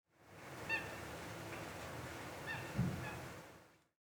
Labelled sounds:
Eurasian Coot (Fulica atra)
- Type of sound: nocturnal flight call
- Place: Cordes-sur-Ciel, Tarn, Occitanie, France
- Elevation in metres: 280
- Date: 2022-02-12 02:00
- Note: High-pass filtered. hd-p2 + clippy stereo em272